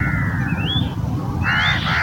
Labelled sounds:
Black-winged Kite (Elanus caeruleus)
- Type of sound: call
- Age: adult
- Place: Chennai, Kanchipuram, Tamil Nadu, India
- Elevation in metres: 0
- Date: 2019-12-25 09:30
- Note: The bird which was being mobbed by a murder of house and large-biled crows had takekn refuge in a thicket and was calling from there occasionally